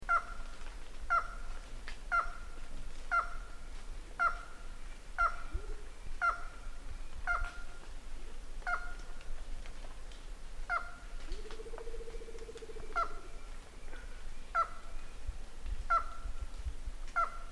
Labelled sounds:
Cryptic Forest Falcon (Micrastur mintoni)
- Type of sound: song
- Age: adult
- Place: Fazenda Fartura, Santana do Araguaia, Pará, Brazil
- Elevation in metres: 190
- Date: 2022-05-22 06:14